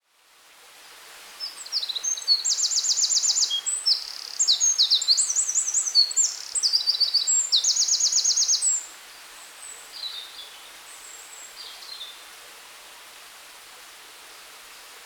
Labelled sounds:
Eurasian Wren (Troglodytes troglodytes)
- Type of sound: song
- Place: Tobel, Schlins, Vorarlberg, Austria
- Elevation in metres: 550
- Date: 2021-06-20 08:30